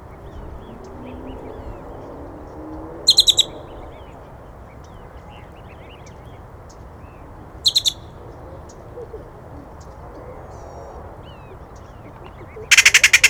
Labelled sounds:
Great-tailed Grackle (Quiscalus mexicanus)